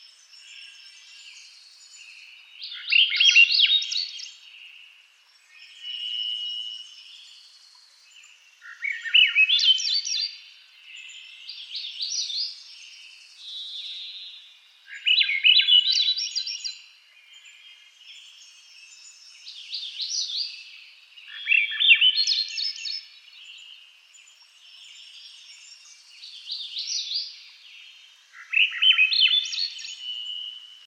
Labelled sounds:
Swainson's Thrush (Catharus ustulatus)
- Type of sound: song